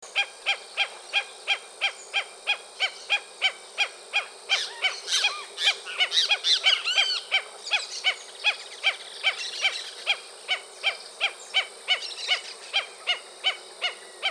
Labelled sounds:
White-backed Stilt (Himantopus melanurus)
- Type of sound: alarm call
- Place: Piracicaba, São Paulo, Brazil
- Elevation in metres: 500
- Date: 2017-08-28 09:00
- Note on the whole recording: FCF2300 - Fonoteca Casa da Floresta